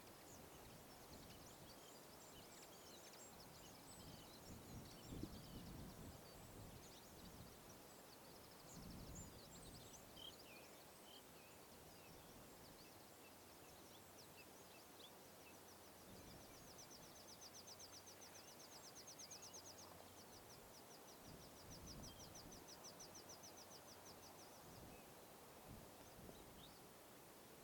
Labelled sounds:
European Rock Pipit (Anthus petrosus)
- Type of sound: song